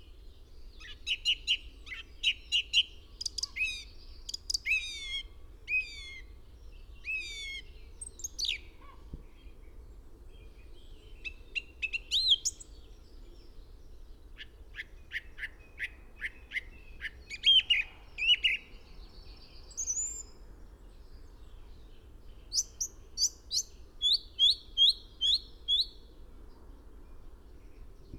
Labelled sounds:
Song Thrush (Turdus philomelos)
- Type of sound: song